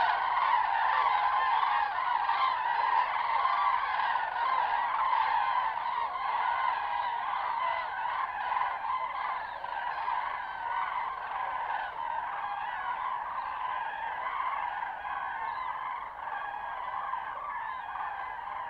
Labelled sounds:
Common Crane (Grus grus)
- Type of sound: flight call